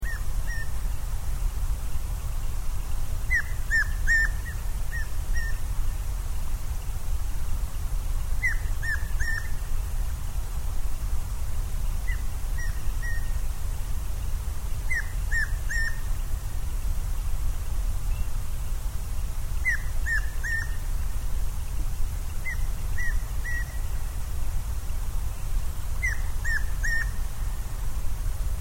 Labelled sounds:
Tawny Antpitta (Grallaria quitensis)
- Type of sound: song
- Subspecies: quitensis
- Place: La Libertad, Cañar, Ecuador
- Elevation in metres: 3400
- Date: 2002-08-19 16:00